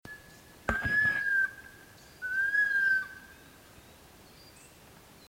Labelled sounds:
Grey Hawk (Buteo plagiatus)
- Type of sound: call
- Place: Vail, Pima County, Arizona, United States
- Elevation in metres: 1300
- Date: 2017-09-17 05:30
- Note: I drove to 49'er wash, parked, and this bird was calling very close nearby. I hit the record button but it quit calling and I think left the area, but I did not see the bird. Although I did see 4 GRHA that morning in the area. The was is nice riparian in the grasslands. Not too much water though